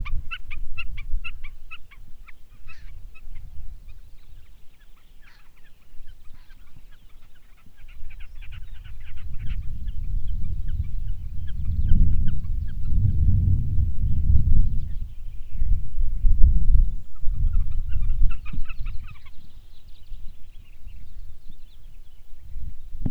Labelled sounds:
Common Snipe (Gallinago gallinago)
- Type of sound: song
- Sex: male
- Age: adult
- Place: Escampadouro, Angra do Heroísmo, Azores, Portugal
- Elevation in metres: 500
- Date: 2022-06-03 10:36